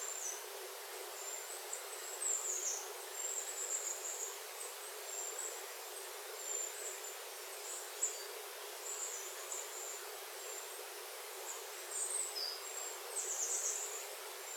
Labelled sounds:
Long-tailed Tit (Aegithalos caudatus)